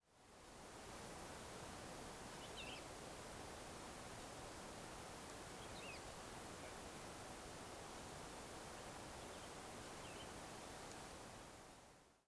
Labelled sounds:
Woodlark (Lullula arborea)
- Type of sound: flight call
- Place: Schlappinerjoch, Gargellen, Bez. Bludenz, Vorarlberg, Austria
- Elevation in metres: 2200
- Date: 2021-10-11 12:05